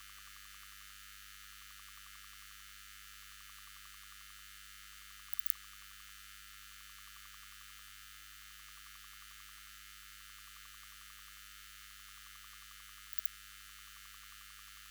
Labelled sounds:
Dodecanese Bright Bush-cricket (Poecilimon deplanatus)